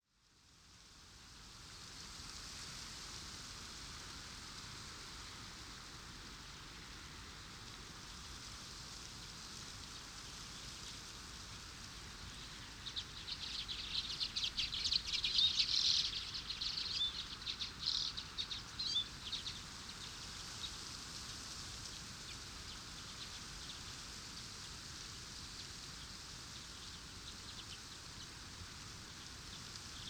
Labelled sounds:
Common Redpoll (Acanthis flammea)
- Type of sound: call, flight call
- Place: Hällögern; Västerbotten, Sweden
- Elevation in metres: 0
- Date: 2022-09-28 07:00
- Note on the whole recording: Diurnally migrating flocks moving over recorder